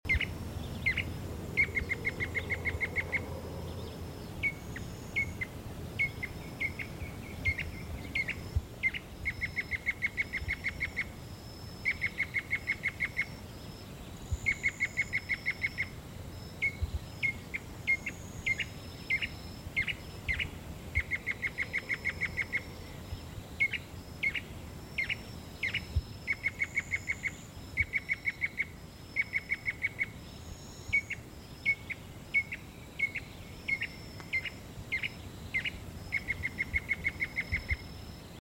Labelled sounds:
Northern White-fringed Antwren (Formicivora intermedia)
- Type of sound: duet
- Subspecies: intermedia
- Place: Embalse de Camatagua, Aragua, Venezuela
- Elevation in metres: 280
- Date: 1985-06-15